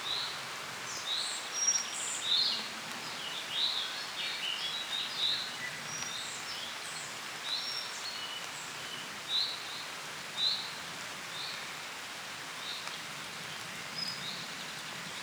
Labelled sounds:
Collared Flycatcher (Ficedula albicollis)
- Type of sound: song